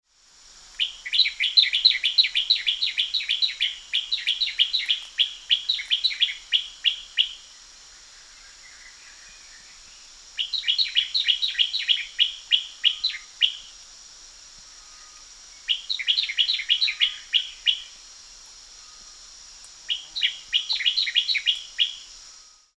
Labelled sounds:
Brown-headed Apalis (Apalis alticola)
- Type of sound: duet, song
- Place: Mutinondo Wilderness area, Northern Province, Zambia
- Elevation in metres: 1500
- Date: 2020-10-18